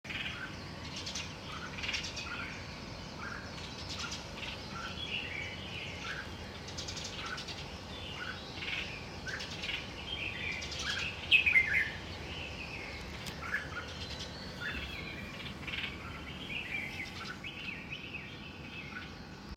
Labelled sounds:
Red-whiskered Bulbul (Pycnonotus jocosus)
- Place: Lamma Island, Hong Kong, China
- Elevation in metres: 20
- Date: 2021-03-20 06:27